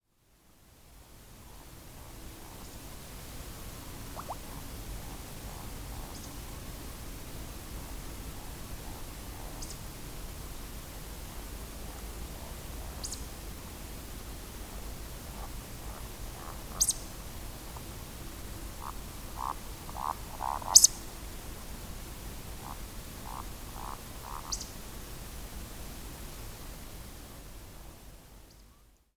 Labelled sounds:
Eurasian Woodcock (Scolopax rusticola)
- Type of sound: call, flight call, song
- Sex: male
- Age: adult
- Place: Hällögern; Västerbotten, Sweden
- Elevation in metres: 0
- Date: 2021-07-20 23:30
- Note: Passive recording with Audiomoth 1.2 and Clippy Mic